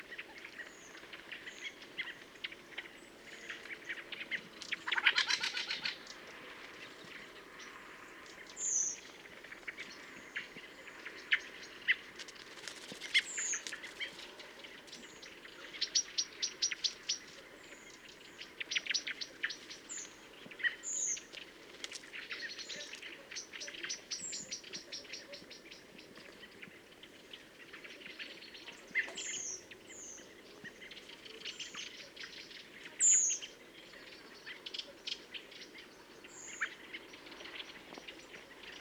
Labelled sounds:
Redwing (Turdus iliacus)
- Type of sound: flight call
- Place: Armorique Natural Regional Park (near Ouessant), Finistère, Bretagne, France
- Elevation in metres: 30
- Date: 2018-11-01 09:00